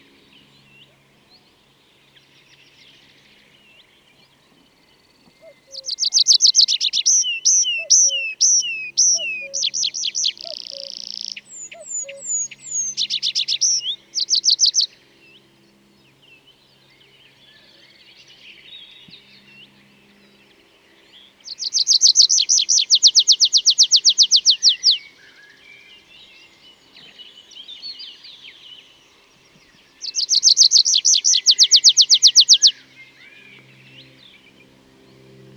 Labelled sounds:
Tree Pipit (Anthus trivialis)